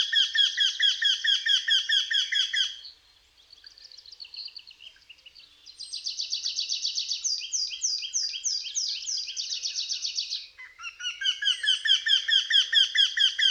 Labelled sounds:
Eurasian Wryneck (Jynx torquilla)